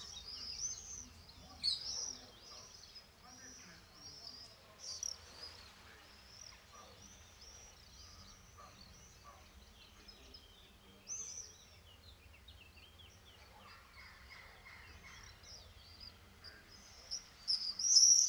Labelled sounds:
Common Swift (Apus apus)
- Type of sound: flight call